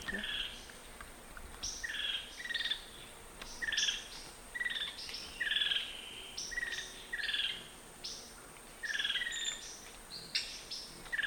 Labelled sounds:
Rusty-winged Antwren (Herpsilochmus frater)
- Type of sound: call, duet
- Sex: female, male
- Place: Baures (near El Cafetal), Itenez, Beni Department, Bolivia
- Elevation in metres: 160
- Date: 2021-05-11 10:40
- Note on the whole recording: in gallary forest at Ibanez (Guaporé) river